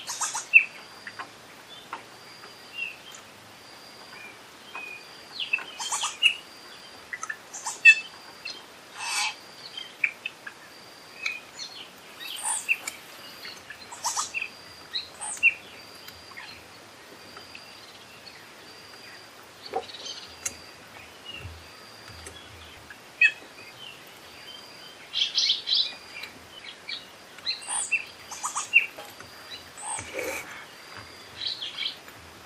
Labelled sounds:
Yellow-rumped Cacique (Cacicus cela)